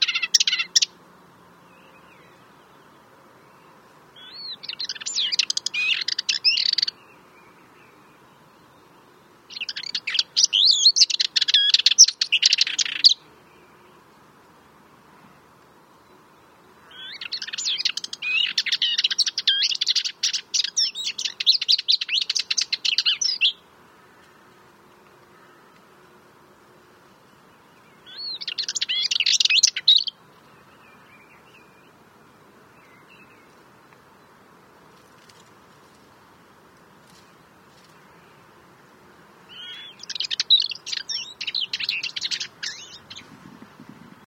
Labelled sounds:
Subalpine Warbler (Sylvia cantillans)
- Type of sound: song